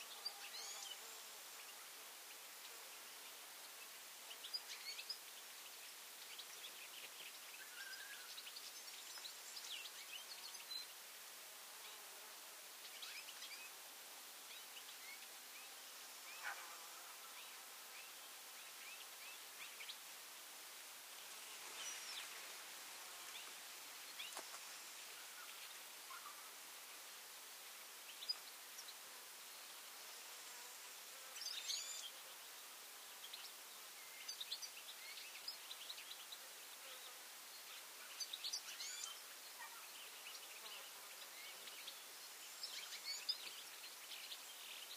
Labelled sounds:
European Goldfinch (Carduelis carduelis)